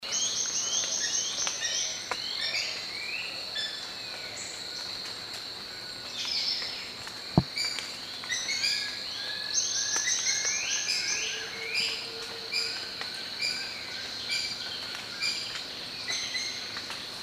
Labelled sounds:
White-bellied Tody-Tyrant (Hemitriccus griseipectus)
- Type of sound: call
- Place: Serra dos Carajás, PA, Brazil
- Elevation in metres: 150
- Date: 2008-09-07 07:00